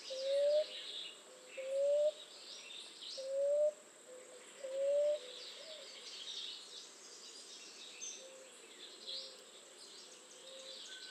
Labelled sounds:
Common Ground Dove (Columbina passerina)
- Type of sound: song